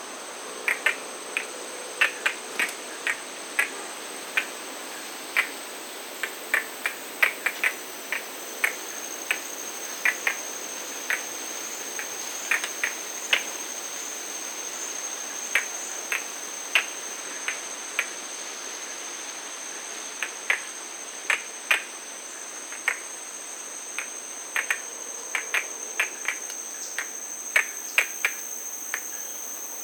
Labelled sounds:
Spot-crowned Barbet (Capito maculicoronatus)
- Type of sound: call
- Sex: female, male
- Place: Achiote, Colón, Panama
- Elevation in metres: 10
- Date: 2019-02-12 16:30